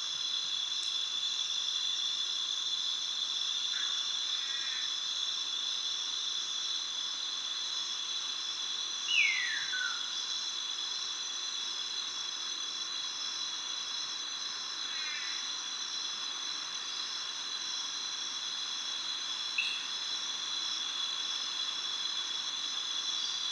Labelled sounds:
Long-tailed Manakin (Chiroxiphia linearis)
- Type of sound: call